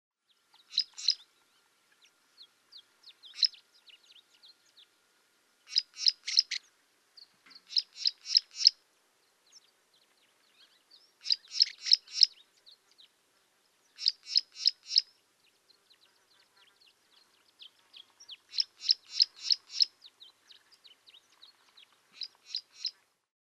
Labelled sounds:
Karoo Prinia (Prinia maculosa)
- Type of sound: song
- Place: Den Berg, Clanwilliam, Western Cape, South Africa
- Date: 2017-09-23 09:30